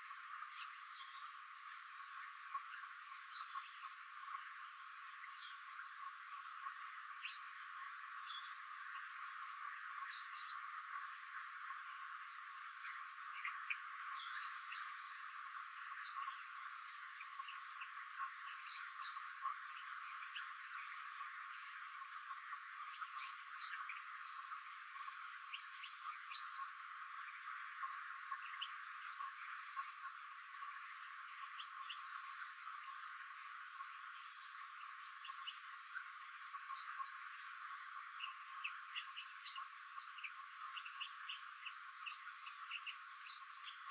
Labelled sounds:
Hawfinch (Coccothraustes coccothraustes)